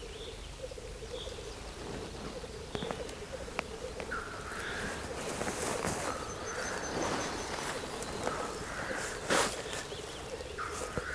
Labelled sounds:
Black Grouse (Lyrurus tetrix)
- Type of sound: song